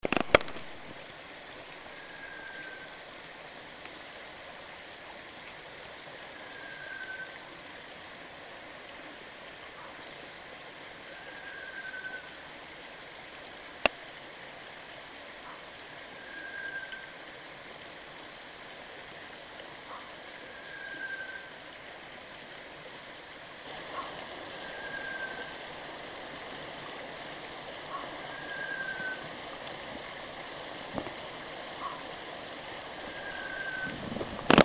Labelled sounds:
Black-throated Shrikebill (Clytorhynchus nigrogularis)
- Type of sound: call
- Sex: male
- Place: Namosi District (near Navua), Serua, Central Division, Fiji
- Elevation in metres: 150
- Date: 2013-09-15 16:00
- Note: Tried this site mid-morning and heard it briefly and distantly, but coming back late afternoon it began calling in response to a tape of the song, and was very responsive. I got the recording with some interference from a nearby stream, this is always a hard bird to get and the vocalizations seem quite variable, often confusingly similar to some notes of Fiji Shrikebill but they do seem higher pitched top me as a rule. Overcast conditions